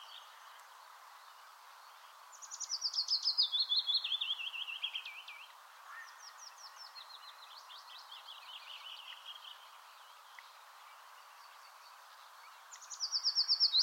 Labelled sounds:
Willow Warbler (Phylloscopus trochilus)
- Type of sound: song